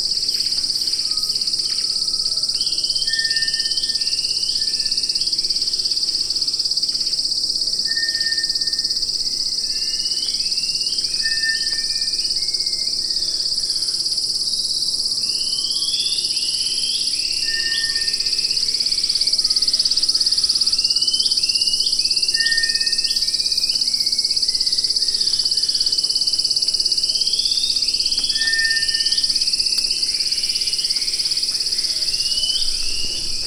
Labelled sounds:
Cinereous Tinamou (Crypturellus cinereus)
- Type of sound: song